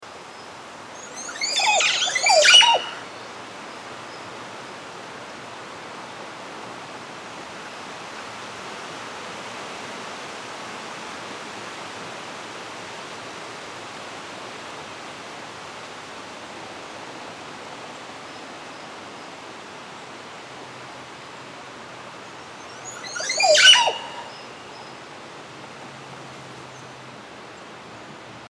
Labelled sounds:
Montezuma Oropendola (Psarocolius montezuma)
- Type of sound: song
- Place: Arenal Volcano NP (Peninsula sector), Alajuela, Costa Rica
- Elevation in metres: 600
- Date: 2019-02-03